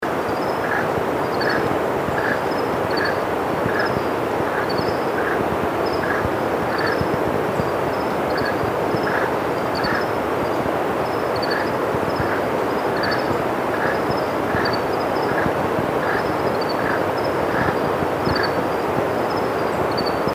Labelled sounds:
Yellow-browed Toucanet (Aulacorhynchus huallagae)
- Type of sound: song
- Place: el Orfedon, rio Huabayacu, San Martin, Peru
- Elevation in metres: 2380
- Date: 2013-07-05 10:00